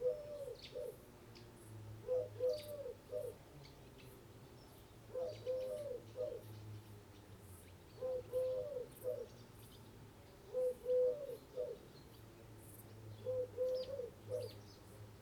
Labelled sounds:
Eurasian Collared Dove (Streptopelia decaocto)
- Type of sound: song